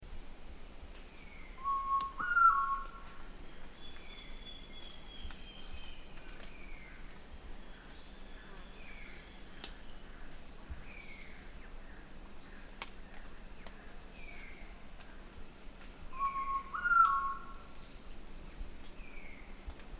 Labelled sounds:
Elusive Antpitta (Grallaria eludens)
- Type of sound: song
- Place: Parque estadual Chandless, State of Acre, Brazil
- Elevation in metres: 180
- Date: 2019-05-05 08:00